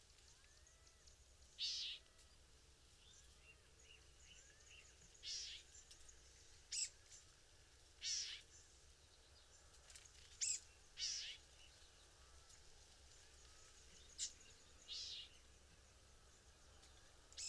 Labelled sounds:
Blue-grey Gnatcatcher (Polioptila caerulea)